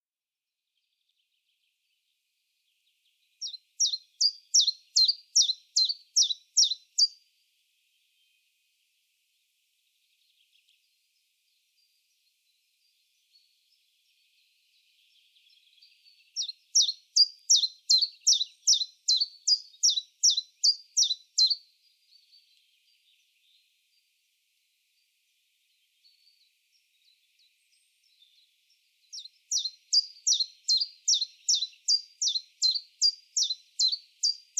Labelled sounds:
Common Chiffchaff (Phylloscopus collybita)
- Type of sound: song
- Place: Essen, Düsseldorf, Nordrhein-Westfalen, Germany
- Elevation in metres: 60
- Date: 2017-04-10 11:30